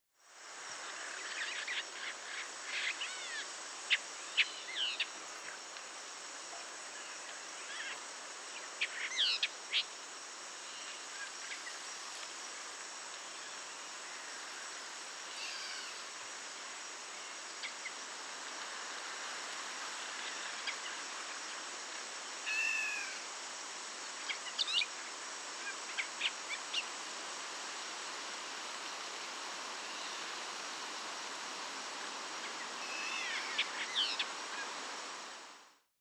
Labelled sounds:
Miombo Blue-eared Starling (Lamprotornis elisabeth)